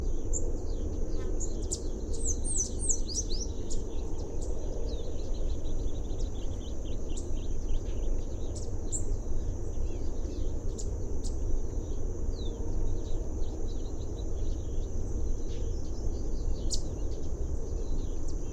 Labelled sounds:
American Yellow Warbler (Setophaga aestiva)
- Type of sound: call, song
- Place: Minatitlan, refineria de SAnta Alejandrina, Veracruz, Mexico
- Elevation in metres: 40
- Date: 2015-10-11 08:30